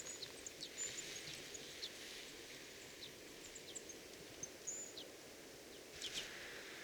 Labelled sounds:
Lesser Redpoll (Acanthis cabaret)
- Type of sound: flight call
- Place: Poigny-la-Forêt, Yvelines, Île-de-France, France
- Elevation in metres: 170
- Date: 2023-01-21 08:00